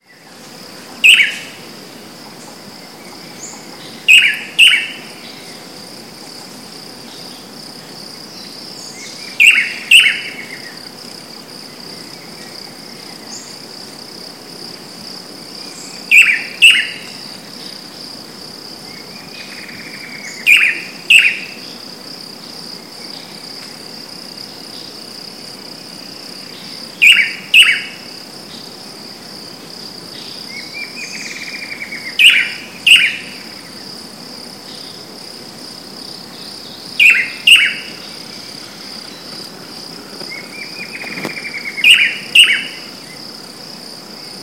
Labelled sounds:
Blue Manakin (Chiroxiphia caudata)
- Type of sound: song
- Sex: male
- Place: Serra da Cantareira State Park. São Paulo, Brazil
- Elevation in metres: 800
- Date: 2013-01-19 09:00
- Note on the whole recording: background voice of Herpsilochmus rufimarginatus (Rufous-winged Antwren) and others birds of the forest